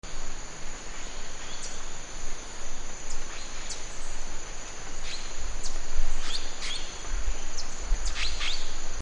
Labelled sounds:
Orange-cheeked Parrot (Pyrilia barrabandi)
- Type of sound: flight call
- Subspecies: barrabandi
- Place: Yachana forest reserve, 17km SE Loreto, Napo Province, Ecuador
- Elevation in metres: 475
- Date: 2007-12-25 08:15